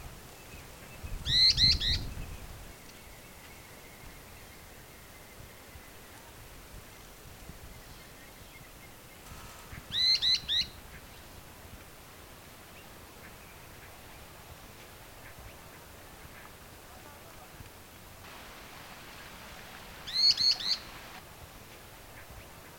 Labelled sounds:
Common Woodshrike (Tephrodornis pondicerianus)
- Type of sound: call
- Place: Balachod Nani, Kutch, Gujarat, India
- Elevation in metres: 130
- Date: 2012-02-20 18:30
- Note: Two birds foraging on low slope with acacias